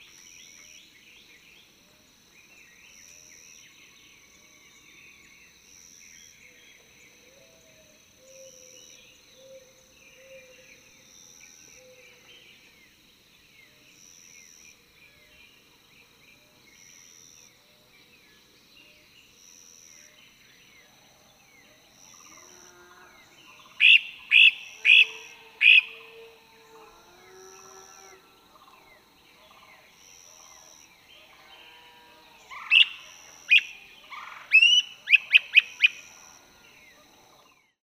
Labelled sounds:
Great Crested Flycatcher (Myiarchus crinitus)
- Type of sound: call